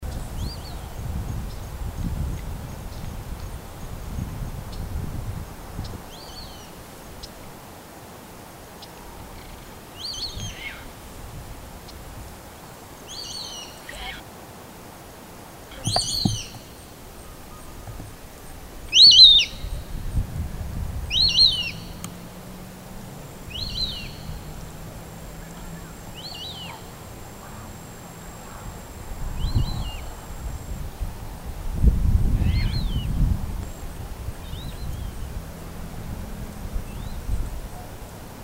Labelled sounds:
Caspian Tern (Hydroprogne caspia)
- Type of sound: begging call, call
- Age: juvenile
- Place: Airport Rd. Dauphin Island, Alabama, United States
- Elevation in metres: 0
- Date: 2010-10-17
- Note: Juvenile following an adult which is making the 'croak' call in this track